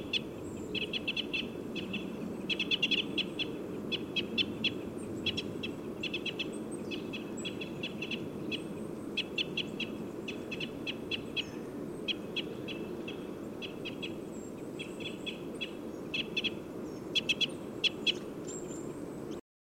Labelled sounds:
Red Crossbill (Loxia curvirostra)